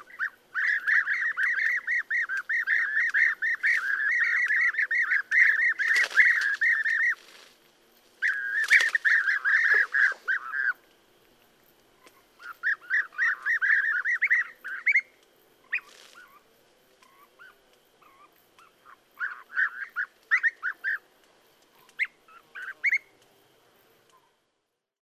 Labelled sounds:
European Bee-eater (Merops apiaster)
- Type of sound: nocturnal flight call